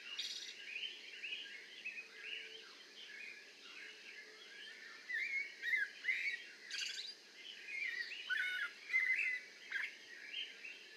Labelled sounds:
Rufous-backed Thrush (Turdus rufopalliatus)
- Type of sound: song